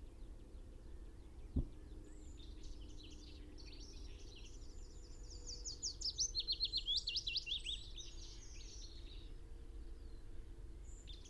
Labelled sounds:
Willow Warbler (Phylloscopus trochilus)
- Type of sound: song